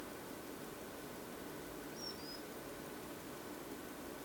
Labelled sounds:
Common Sandpiper (Actitis hypoleucos)
- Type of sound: nocturnal flight call
- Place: Uppsala, Uppsala, Uppsala län, Sweden
- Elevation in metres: 30
- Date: 2022-08-07 01:58
- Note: Nocmig in suburban Uppsala with Telinga parabolic and Zoom F2